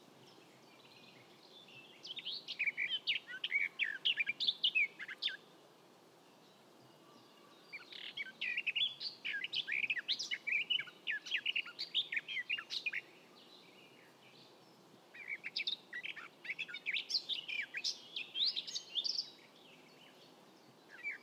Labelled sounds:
Garden Warbler (Sylvia borin)
- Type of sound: imitation, song
- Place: Brumunddal, Langodden, Furnesfjorden, Norway
- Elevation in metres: 120
- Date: 2023-07-14 14:40